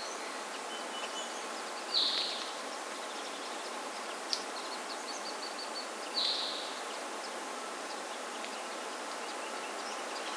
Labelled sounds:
Pygmy Nuthatch (Sitta pygmaea)
- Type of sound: call, peeping, twitter
- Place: Cambria, San Luis Obispo County, California, United States
- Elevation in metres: 70
- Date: 2022-06-25 17:32
- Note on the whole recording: (iXY Röde cardioid stereo mic, iPhone 5s, Voice Record Pro app)